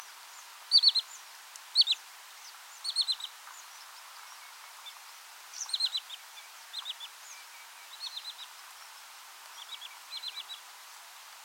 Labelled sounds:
Wood Sandpiper (Tringa glareola)
- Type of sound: call
- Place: Arrondissement de Narbonne (near Gruissan), Aude, Occitanie, France
- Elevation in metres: 0
- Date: 2021-07-21 21:00